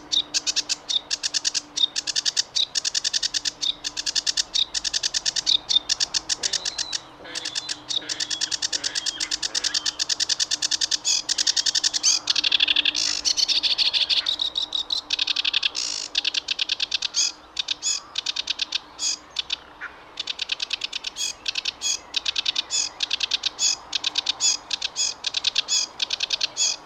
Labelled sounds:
Sedge Warbler (Acrocephalus schoenobaenus)